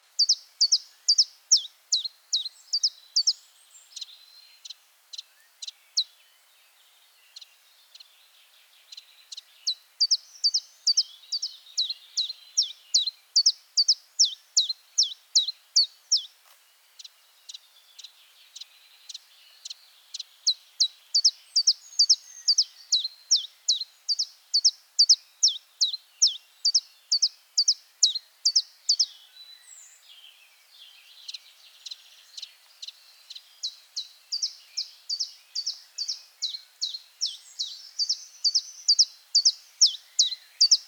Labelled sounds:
Common Chiffchaff (Phylloscopus collybita)
- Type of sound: song
- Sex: male
- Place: St. Wendel (near Sankt Wendel), Saarland, Germany
- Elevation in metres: 280
- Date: 1996-06-06 19:01
- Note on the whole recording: Sony TCD-D7 + 40cm-parabola; high in a tree; wav: 48kHz, 16bit; mp3: 320kBps; Filter: HP 800Hz 24dB